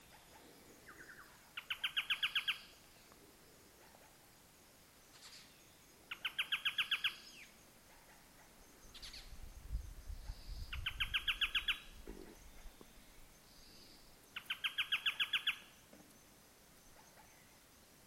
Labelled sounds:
Ochre-flanked Tapaculo (Eugralla paradoxa)
- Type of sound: song
- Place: near old airstrip, Parque Nacional Puyuhue, Chile
- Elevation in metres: 980
- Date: 2011-11-17 7:43
- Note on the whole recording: Natural song. Distance to mic. 5m. Single bird seen briefly